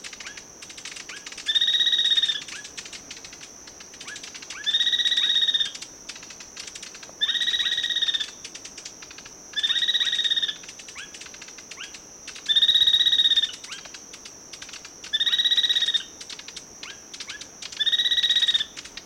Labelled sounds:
Spillmann's Tapaculo (Scytalopus spillmanni)
- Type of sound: song